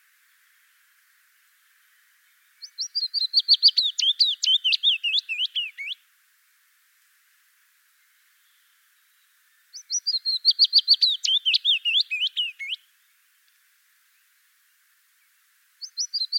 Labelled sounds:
Willow Warbler (Phylloscopus trochilus)
- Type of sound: song